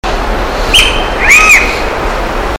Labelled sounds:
Squirrel Cuckoo (Piaya cayana)
- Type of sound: song
- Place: el Dorado, Leimebamba, Amazonas, Peru
- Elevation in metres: 1750